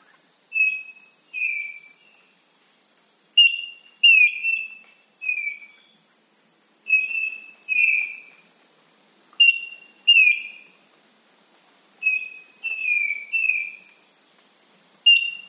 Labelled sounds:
Chestnut-backed Antbird (Poliocrania exsul)
- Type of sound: song